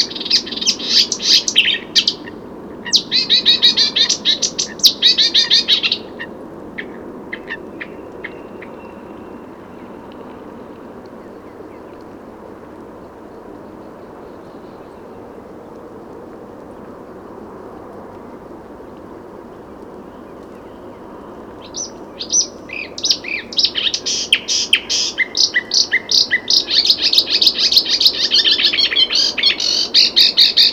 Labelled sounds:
Marsh Warbler (Acrocephalus palustris)
- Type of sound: song